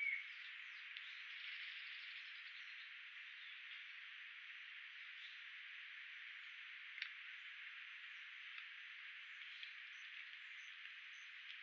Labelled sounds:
White-shouldered Fire-eye (Pyriglena leucoptera)
- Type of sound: song